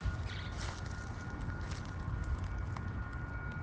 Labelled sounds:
Ferruginous Pygmy Owl (Glaucidium brasilianum)
- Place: Buenos Aires, Comuna 15, Buenos Aires, Argentina
- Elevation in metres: 20
- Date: 2023-07-25 18:45